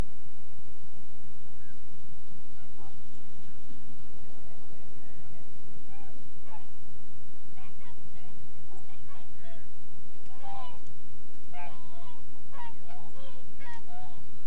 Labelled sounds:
Whooper Swan (Cygnus cygnus)
- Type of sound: call
- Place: Carne, Wexford, County Wexford, Ireland
- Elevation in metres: 0
- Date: 2022-12-06 08:00